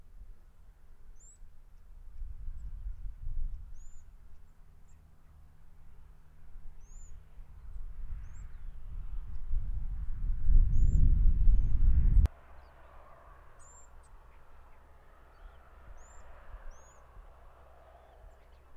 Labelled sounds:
Ecuadorian Piculet (Picumnus sclateri)
- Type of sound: call
- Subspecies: parvistriatus
- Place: Atahualpa, Santa Elena Canton, Santa Elena, Ecuador
- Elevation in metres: 60
- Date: 2021-02-25 15:30
- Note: Subspecies identified by range. Pause before last two notes resulted from cut out of a noisy fragment of the recording